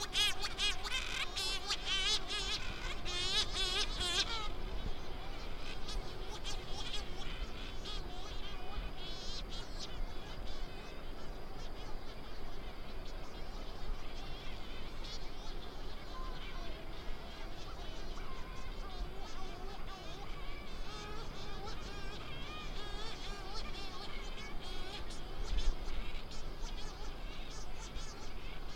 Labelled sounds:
Cory's Shearwater (Calonectris borealis)
- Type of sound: flight call